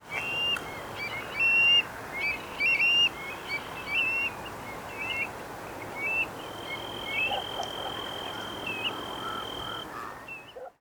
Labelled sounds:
Eurasian Stone-curlew (Burhinus oedicnemus)
- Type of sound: call
- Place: Salinas da Ribeira do Almargem, Tavira, Faro, Portugal
- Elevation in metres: 0
- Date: 2020-09-27 19:47